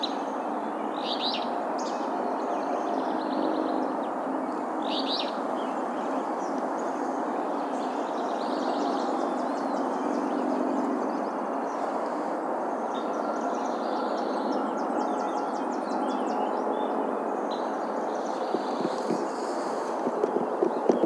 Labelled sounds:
Alder Flycatcher (Empidonax alnorum)
- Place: West Bush Lake Park (near Minneapolis), Hennepin County, Minnesota, United States
- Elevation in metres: 260
- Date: 2023-05-23 08:00